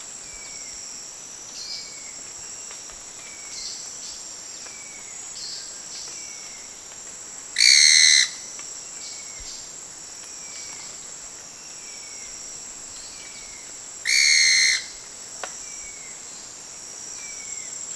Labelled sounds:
Double-banded Pygmy Tyrant (Lophotriccus vitiosus)
- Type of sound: song